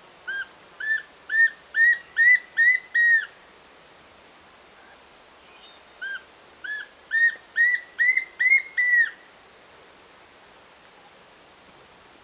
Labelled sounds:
Citron-bellied Attila (Attila citriniventris)
- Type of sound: song